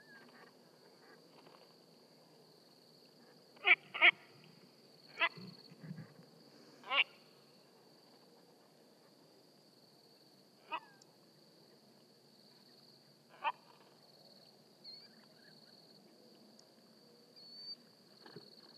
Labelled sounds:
White-faced Ibis (Plegadis chihi)
- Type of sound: call